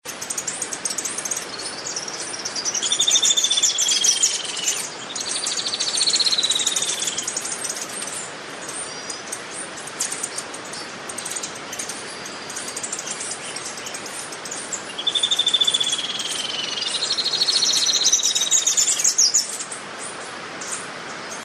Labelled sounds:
Yellow-breasted Antwren (Herpsilochmus axillaris)
- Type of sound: song
- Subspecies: aequatorialis
- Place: Cascada Velo de Novia, Zamora, Zamora Chinchipe, Ecuador
- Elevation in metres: 1550
- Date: 2011-11-14 11:30